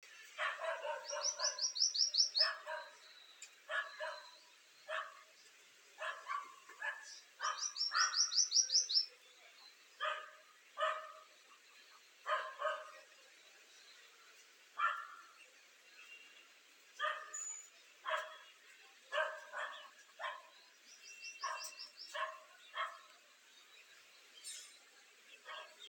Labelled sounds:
Tropical Gnatcatcher (Polioptila plumbea)
- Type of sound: call, song
- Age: adult
- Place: Los Esteros (near Manta), Manta, Manabí, Ecuador
- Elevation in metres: 20
- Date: 2021-10-12 11:22